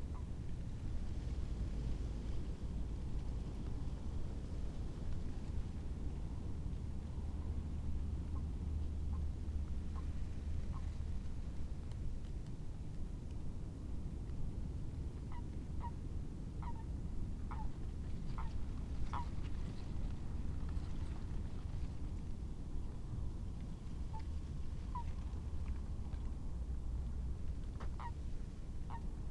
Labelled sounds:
Common Toad (Bufo bufo)
- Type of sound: advertisement call